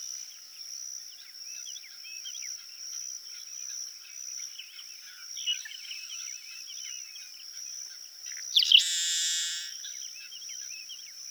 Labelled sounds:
Seaside Sparrow (Ammospiza maritima)
- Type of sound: song